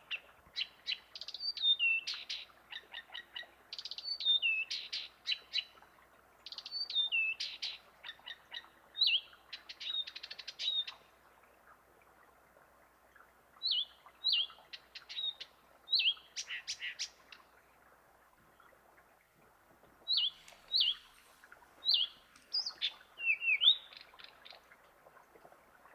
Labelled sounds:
Blyth's Reed Warbler (Acrocephalus dumetorum)
- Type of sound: song